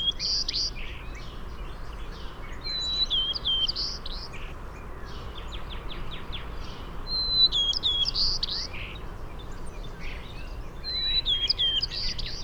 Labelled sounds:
White-crowned Sparrow (Zonotrichia leucophrys)
- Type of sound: song